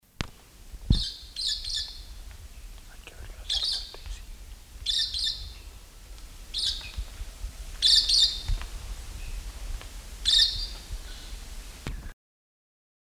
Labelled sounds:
Rusty-faced Parrot (Hapalopsittaca amazonina)
- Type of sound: call
- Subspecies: velezi
- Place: Filo de Cholo (Finca La Rivera), Roncesvalles, Tolima, Colombia
- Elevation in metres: 2885
- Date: 2000-01-06 12:34
- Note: Response to playback. Four birds? Heavy mist